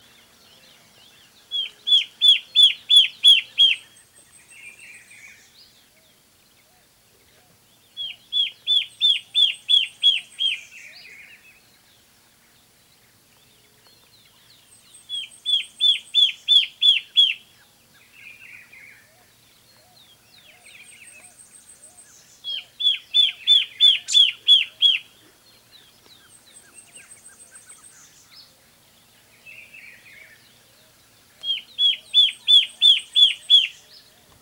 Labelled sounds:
Slender Antbird (Rhopornis ardesiacus)
- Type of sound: song
- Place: Boa Nova dry area, Bahia, Brazil
- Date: 2004-02-04 05:45
- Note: ID certainty 100%. (Archiv. tape 306 side B track 15 seq. A)